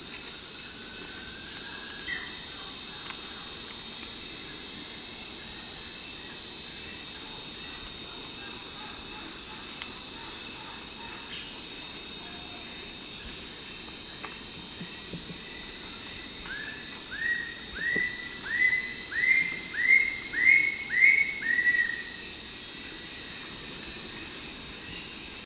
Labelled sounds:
White-eyed Attila (Attila bolivianus)
- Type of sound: song